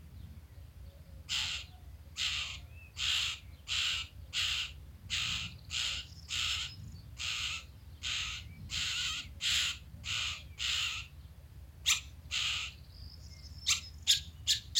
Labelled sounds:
Spotless Starling (Sturnus unicolor)
- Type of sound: alarm call
- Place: Figueira de Castelo Rodrigo, Figueira de Castelo Rodrigo, Guarda, Portugal
- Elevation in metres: 650
- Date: 2019-04-18 18:00